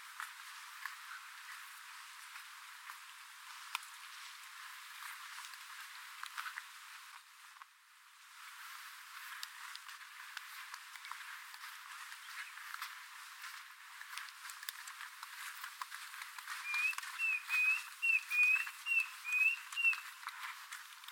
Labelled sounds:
Klaas's Cuckoo (Chrysococcyx klaas)
- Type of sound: song